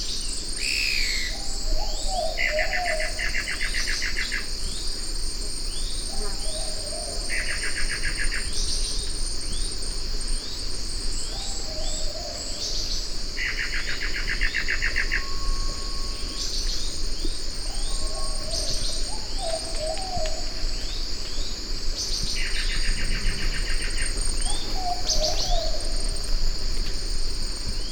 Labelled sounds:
Black Antbird (Cercomacroides serva)
- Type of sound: call